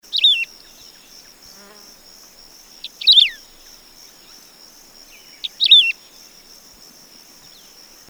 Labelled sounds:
Wedge-tailed Grass Finch (Emberizoides herbicola)
- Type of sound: canto
- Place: Fazenda Alvorada, Dois Irmaos-TO, Tocantins, Brazil
- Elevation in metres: 330
- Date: 2016-03-06 06:15
- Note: habitat:Transição (amaz./cerr.); recorder:Sony PCM-M10; microphone:Sennheiser ME-066; volume setting:7.; weather:Nublado